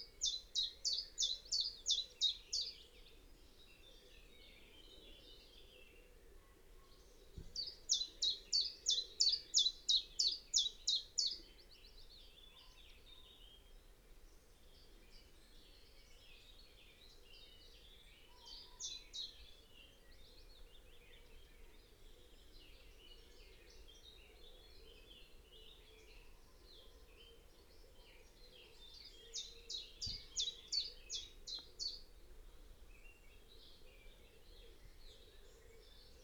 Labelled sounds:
Common Chiffchaff (Phylloscopus collybita)
- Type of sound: song